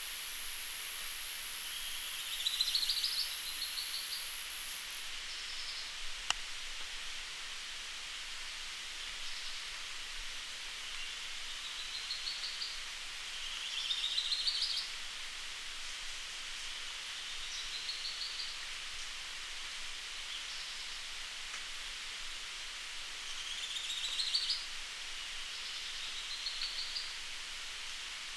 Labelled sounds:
Wedge-billed Woodcreeper (Glyphorynchus spirurus)
- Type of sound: call